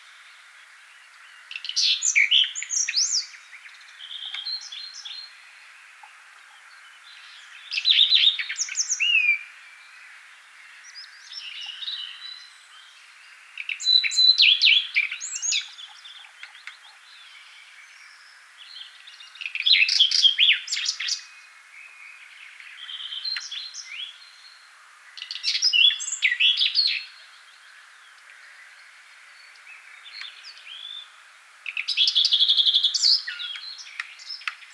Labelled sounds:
Common Redstart (Phoenicurus phoenicurus)
- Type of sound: song